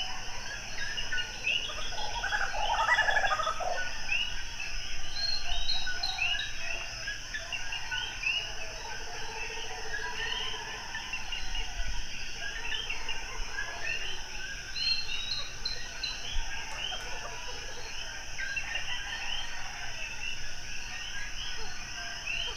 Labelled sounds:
Puerto Rican Owl (Gymnasio nudipes)
- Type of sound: song